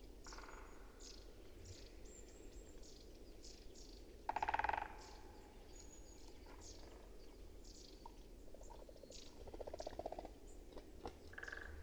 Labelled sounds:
Great Spotted Woodpecker (Dendrocopos major)
- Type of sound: drumming